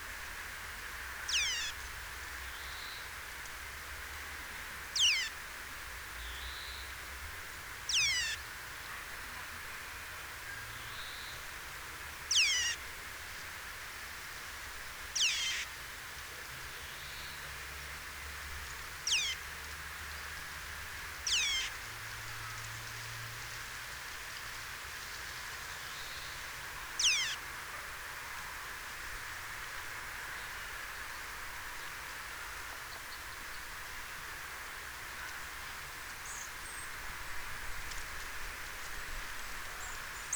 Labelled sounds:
Eurasian Nuthatch (Sitta europaea)
- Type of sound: call